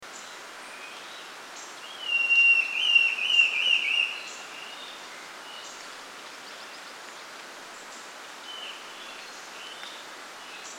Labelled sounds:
Brown-billed Scythebill (Campylorhamphus pusillus)
- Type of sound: call
- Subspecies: borealis
- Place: Savegre Mountain Lodge, Savegre Valley, San José, Costa Rica
- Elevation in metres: 2500
- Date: 2016-12-15 11:10